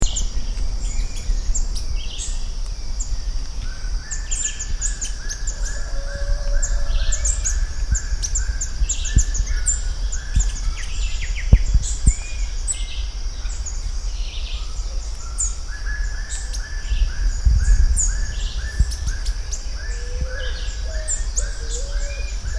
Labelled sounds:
Gilt-edged Tanager (Tangara cyanoventris)
- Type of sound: flight call
- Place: Santo Antônio do Pinhal, São Paulo, Brazil
- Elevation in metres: 1000
- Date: 2009-12-20 12:00